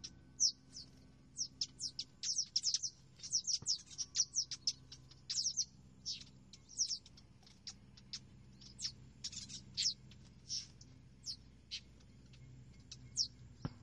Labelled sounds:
Black-headed Weaver (Ploceus melanocephalus)